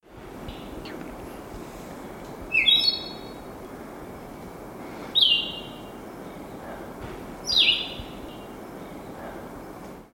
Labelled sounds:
Andean Solitaire (Myadestes ralloides)
- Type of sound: song
- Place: La Mucuy, Sierra Nevada NP, Merida, Venezuela
- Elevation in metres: 1700
- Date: 2010-01-20 00:00